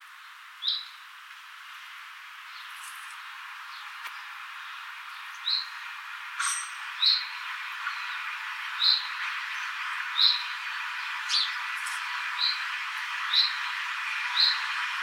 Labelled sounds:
Common Chaffinch (Fringilla coelebs)
- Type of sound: alarm call
- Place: Augsburg, Vogelmauer 13, Germany
- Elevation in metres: 480
- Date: 2015-03-24
- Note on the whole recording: at my home - in backyard -- Pass. domesticus: call -like at 01:45 - 02:15 ..and scolding